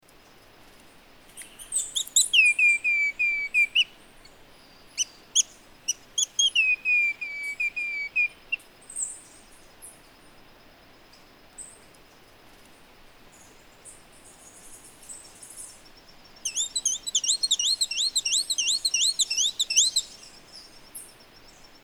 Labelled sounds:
Black-and-white Becard (Pachyramphus albogriseus)
- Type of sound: call
- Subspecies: salvini
- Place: La Guatemala, along the Rio Zuñag, Tungurahua, Ecuador
- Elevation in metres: 1300
- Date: 2011-09-11 10:00
- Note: Song? and call from a male bird in response to playback. The bird was one of a pair in a large mixed flock moving through the subcanopy of old second-growth foothill forest